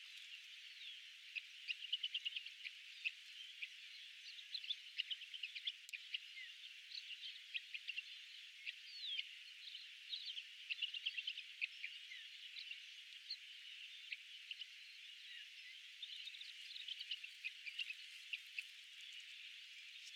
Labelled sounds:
Western Meadowlark (Sturnella neglecta)
- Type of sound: subsong
- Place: Timnath Reservoir, Larimer County, Colorado, United States
- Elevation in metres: 1500
- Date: 2016-10-10 12:30